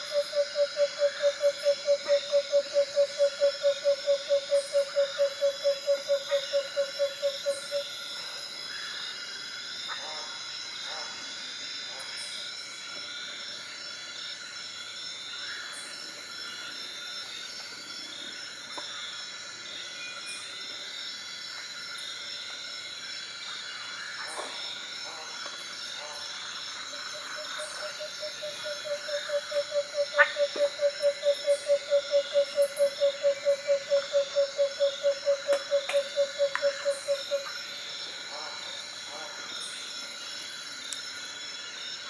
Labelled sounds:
Tawny-bellied Screech Owl (Megascops watsonii)
- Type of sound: song